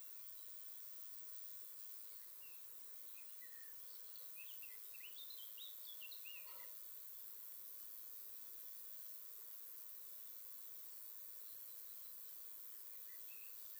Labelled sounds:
Eurasian Blackcap (Sylvia atricapilla)
- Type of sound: song